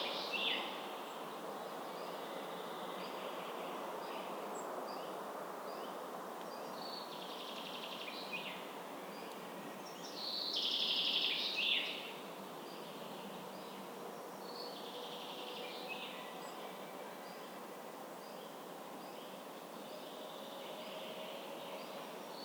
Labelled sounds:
Common Chaffinch (Fringilla coelebs)